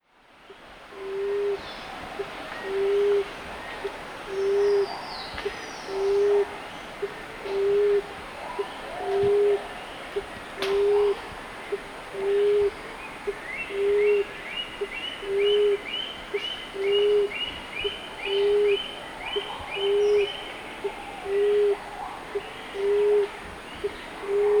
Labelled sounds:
Common Emerald Dove (Chalcophaps indica)
- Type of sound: song
- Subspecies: indica
- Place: Khlong Suan, Khlong Saeng Wildlife Sanctuary, Suratthani Province, Thailand
- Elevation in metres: 110
- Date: 2016-03-02 09:30